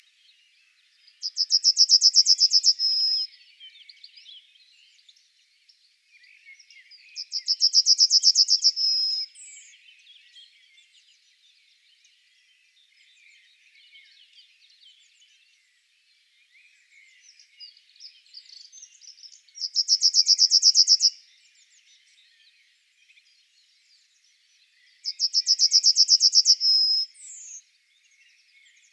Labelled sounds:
Yellowhammer (Emberiza citrinella)
- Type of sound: song
- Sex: male
- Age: adult
- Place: La Bruyère - Feuguerolles (near Feuguerolles-Bully), Calvados, Normandy, France
- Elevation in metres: 50
- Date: 2024-04-10 08:32